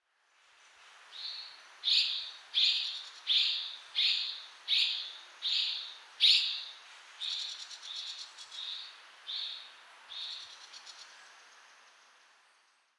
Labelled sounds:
Striated Swallow (Cecropis striolata)
- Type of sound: call
- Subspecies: stanfordi
- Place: Green Climbers Home, Thakhek, Khammouane, Laos
- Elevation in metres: 220
- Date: 2022-02-25 18:00